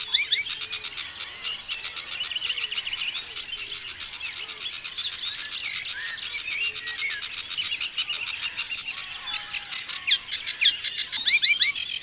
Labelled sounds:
Sedge Warbler (Acrocephalus schoenobaenus)